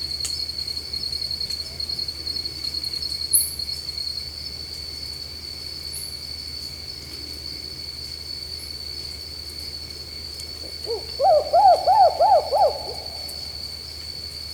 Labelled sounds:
Mottled Owl (Strix virgata)